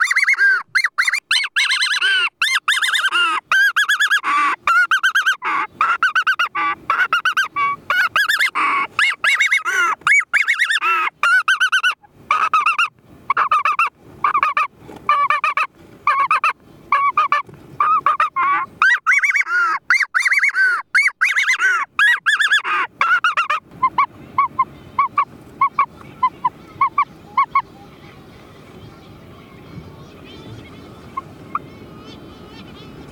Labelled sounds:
Barolo Shearwater (Puffinus baroli)
- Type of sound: song
- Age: adult
- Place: Selvagem Grande, Ilhas Selvagens, Portugal
- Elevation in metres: 100
- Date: 2016-03-24 22:53
- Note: Excuse for howling. Probably male